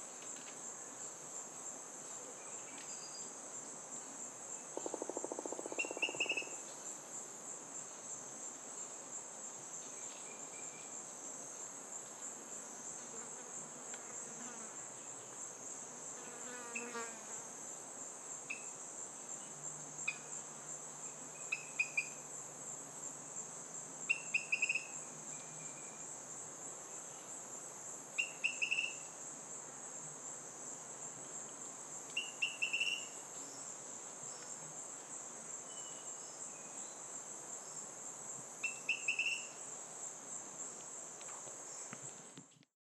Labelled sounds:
Pelzeln's Tody-Tyrant (Hemitriccus inornatus)
- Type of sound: song